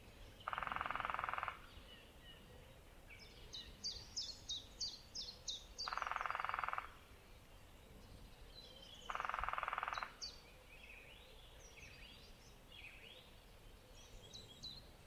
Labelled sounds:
Lesser Spotted Woodpecker (Dryobates minor)
- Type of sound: drumming